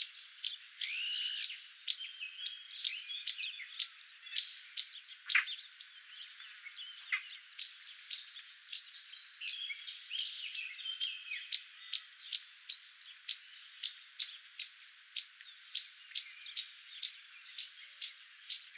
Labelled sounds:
Cetti's Warbler (Cettia cetti)